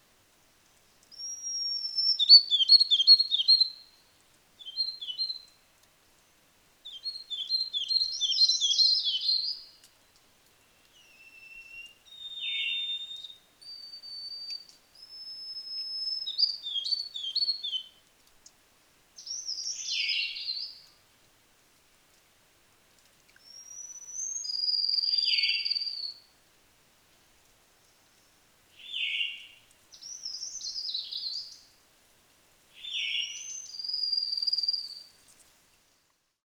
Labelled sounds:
Hume's Bush Warbler (Horornis brunnescens)
- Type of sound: song